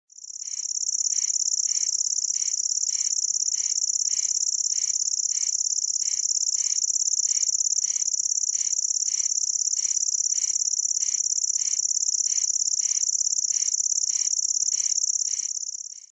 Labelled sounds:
Lanceolated Warbler (Locustella lanceolata)
- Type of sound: song
- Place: Konnunsuo, Lappeenranta, South Karelia, Finland
- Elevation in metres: 50
- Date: 2014-07-07